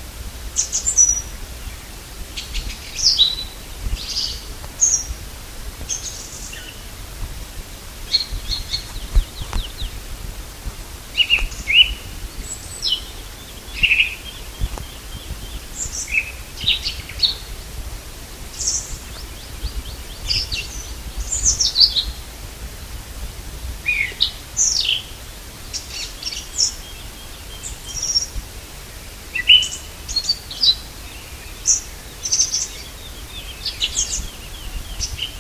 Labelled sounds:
Song Thrush (Turdus philomelos)
- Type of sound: song